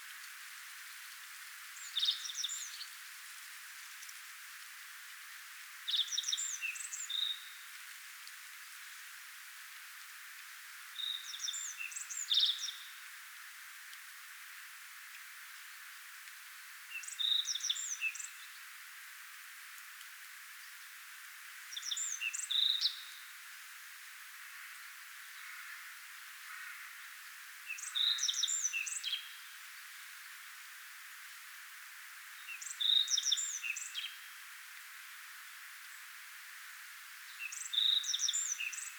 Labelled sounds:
Black-faced Bunting (Emberiza spodocephala)
- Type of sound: song